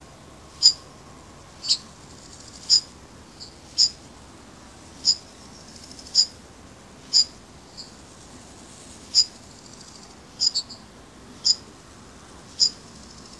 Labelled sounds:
Yellowhammer (Emberiza citrinella)
- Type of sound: call
- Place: Longsdorf, Luxembourg
- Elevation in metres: 300
- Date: 2004-07-30 10:00